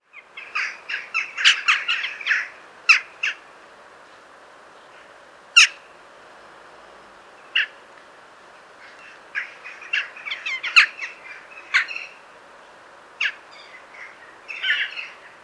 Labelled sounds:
Western Jackdaw (Coloeus monedula)
- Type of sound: call, flight call
- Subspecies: soemmerringii
- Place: Tartu, Tartu City, Tartu maakond, Estonia
- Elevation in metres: 70
- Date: 2020-11-12 16:00